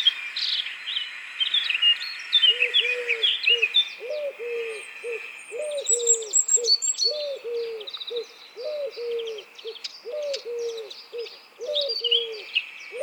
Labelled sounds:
Eurasian Collared Dove (Streptopelia decaocto)
- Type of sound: call